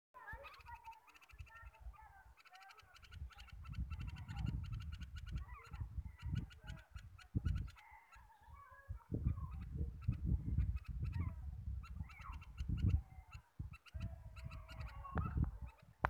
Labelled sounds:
Dodson's Bulbul (Pycnonotus dodsoni)
- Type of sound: call
- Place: kwakilusu, oloitoktok, Kenya
- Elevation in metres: 1400
- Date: 2018-08-11 18:35
- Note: two birds enjoying the late evening call at their favourite roosting site